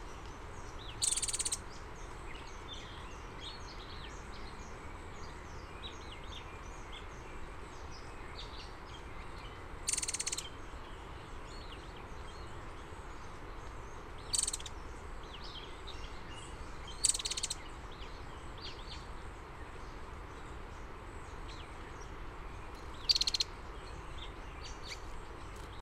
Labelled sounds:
Ferruginous Antbird (Drymophila ferruginea)